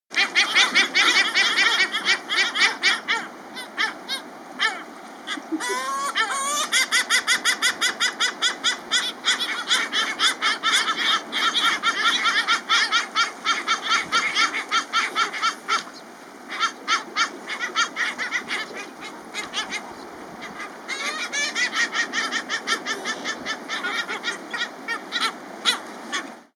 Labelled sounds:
Heermann's Gull (Larus heermanni)
- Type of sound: call
- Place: Pt. Lobos State Reserve, Monterey County, California, United States
- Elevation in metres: 0
- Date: 2017-09-08 10:52